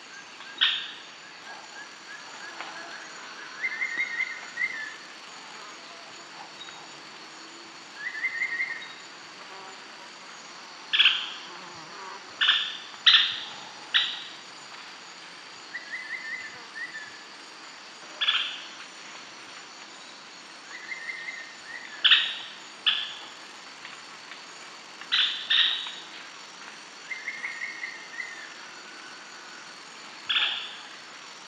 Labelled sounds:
Bright-rumped Attila (Attila spadiceus)
- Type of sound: call